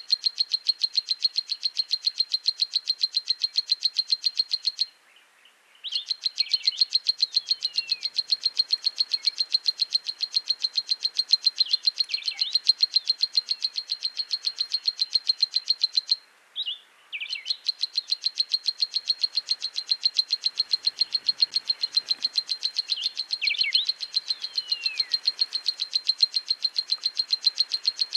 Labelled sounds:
Karoo Prinia (Prinia maculosa)
- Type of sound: song